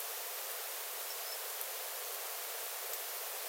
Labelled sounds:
Common Sandpiper (Actitis hypoleucos)
- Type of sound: nocturnal flight call
- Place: EIN Alta Garrotxa - Cingles de Gitarriu, Spain
- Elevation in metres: 1000
- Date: 2020-08-16 03:09
- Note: NFCGarrotxa2020. AM5. No sound filtering or any other modifications. Habitat: Mountain pass in open mixed eurosiberian forest